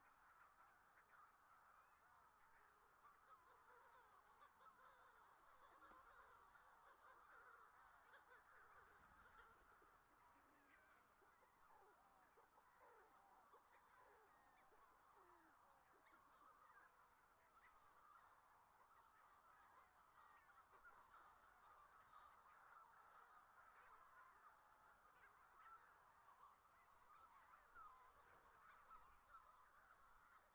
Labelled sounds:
Manx Shearwater (Puffinus puffinus)
- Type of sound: call